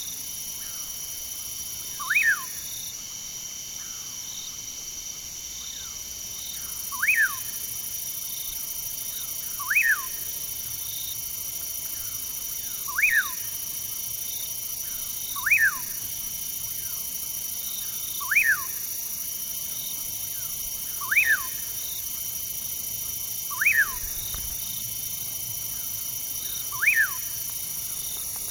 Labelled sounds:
Pauraque (Nyctidromus albicollis)
- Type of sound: song